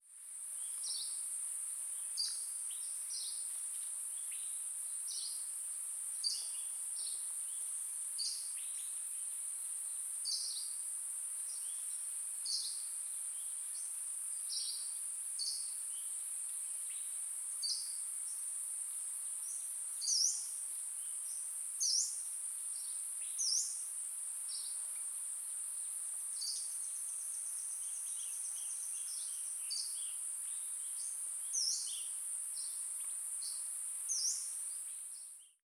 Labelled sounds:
Two-barred Warbler (Phylloscopus plumbeitarsus)
- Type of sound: call
- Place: Bokor National Park, road up to top, Kampot Province, Cambodia
- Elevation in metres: 750
- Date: 2023-02-07 12:30